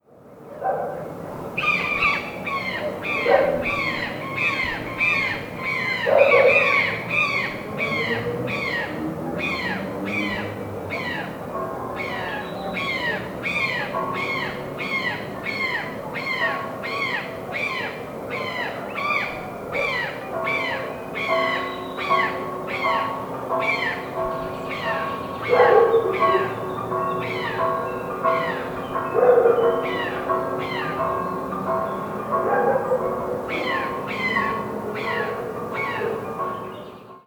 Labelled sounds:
Brown Jay (Psilorhinus morio)
- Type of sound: call
- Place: Xalapa Enríquez, Xalapa, Veracruz, Mexico
- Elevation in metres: 1400
- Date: 2016-02-15 17:10
- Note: Two birds perched in a tree top. Periurban area. Normalized at -3dB. Recording made with a Tascam dr 100 mk II, Sennheiser ME66/K6 Code: XALAPA2570Psilorhinus morio